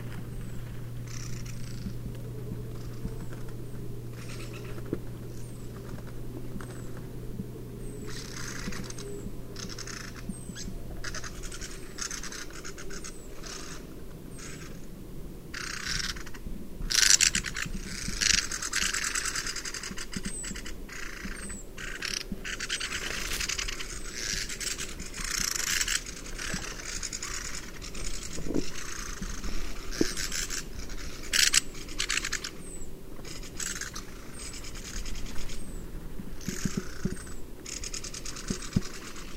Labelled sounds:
Mistle Thrush (Turdus viscivorus)
- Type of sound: call